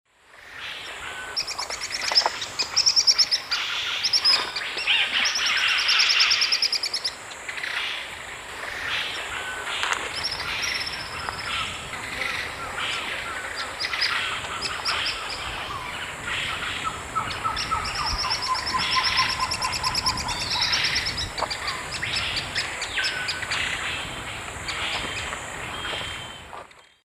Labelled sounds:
Swallow-winged Puffbird (Chelidoptera tenebrosa)
- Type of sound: songs or calls
- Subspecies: tenebrosa
- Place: Napo: 'Gareno (Guaponi) Lodge', Ecuador
- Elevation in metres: 480